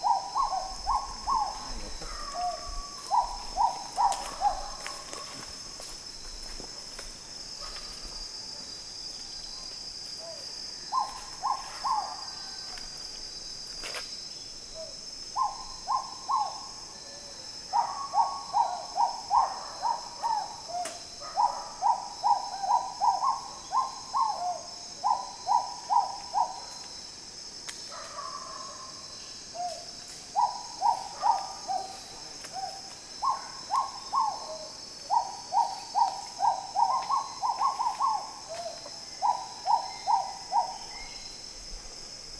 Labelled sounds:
Luzon Hawk-Owl (Ninox philippensis)
- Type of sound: call